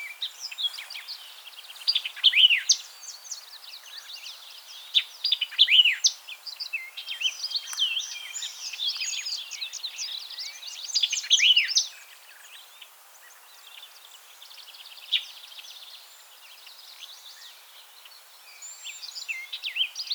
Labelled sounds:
White-eyed Vireo (Vireo griseus)
- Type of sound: song